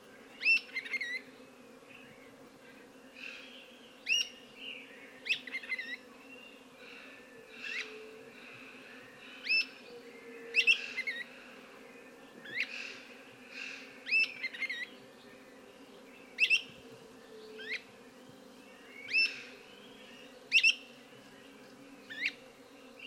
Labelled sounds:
Nutting's Flycatcher (Myiarchus nuttingi)
- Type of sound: dawn song